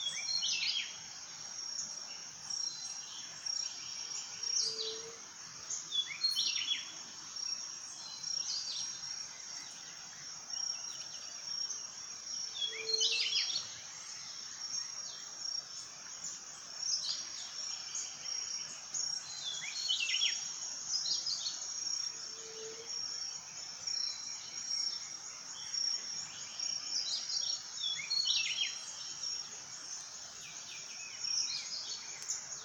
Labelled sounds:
Rufous-breasted Wren (Pheugopedius rutilus)
- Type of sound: song